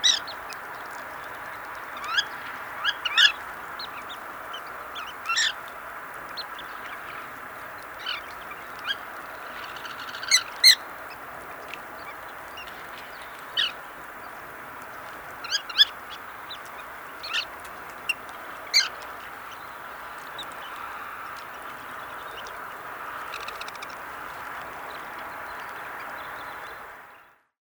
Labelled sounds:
Black Turnstone (Arenaria melanocephala)
- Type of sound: call